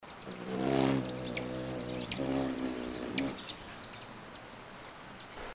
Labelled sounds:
Rufous Hummingbird (Selasphorus rufus)
- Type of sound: call
- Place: Portal, Arizona, United States
- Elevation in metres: 1400
- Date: 2013-04-13 07:04
- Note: adult male wing whine and calls at a feeder; Individual No 2 recorded today